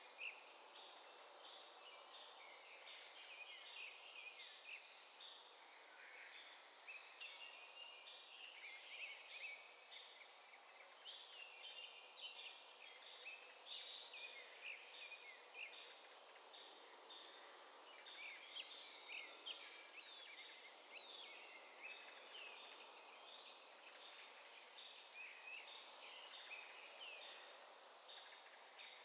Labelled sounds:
Asian Stubtail (Urosphena squameiceps)